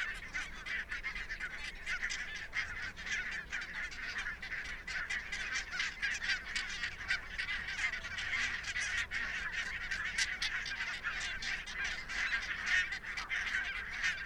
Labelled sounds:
Barnacle Goose (Branta leucopsis)